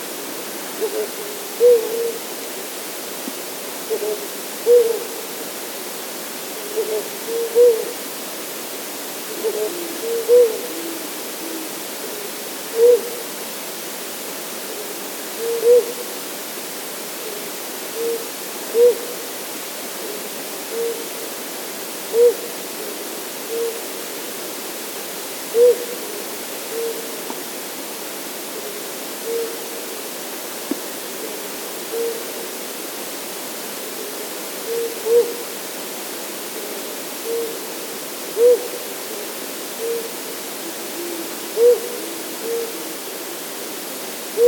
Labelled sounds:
Flammulated Owl (Psiloscops flammeolus)
- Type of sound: call
- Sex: male
- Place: Cedar Spring, San Gabriel Mountains, Los Angeles County, California, United States
- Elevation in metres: 2100
- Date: 2019-06-25 23:10
- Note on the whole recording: Two flammulated owls recorded in open forest in an area with white fir, Jeffrey pine, sugar pine, and incense cedar. Spontaneous vocalizations. The microphone was pointed at the closer flammulated owl; the second one was more distant and at an angle of about 60 degrees to the left of the first one. A great horned owl is also audible occasionally. The GHOW was hundreds of meters away and roughly 30 deg to the right of where the microphone was pointed. Equipment: Sony PCM-M10, a Sennheiser ME62, and a Telinga 22 inch parabola mounted on a tripod. Edits: trimmed and normalized to -3 dB